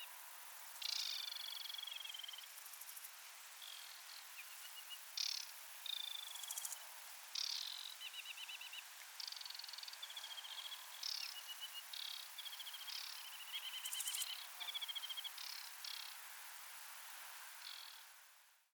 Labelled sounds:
Aquatic Warbler (Acrocephalus paludicola)
- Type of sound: song